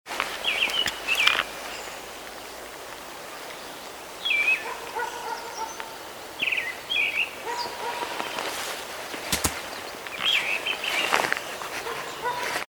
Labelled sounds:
Eyebrowed Thrush (Turdus obscurus)
- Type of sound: song
- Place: Ust-Bolsheretsky District, Kamchatka Krai, Russian Federation
- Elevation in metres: 200
- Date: 2019-06-27 17:00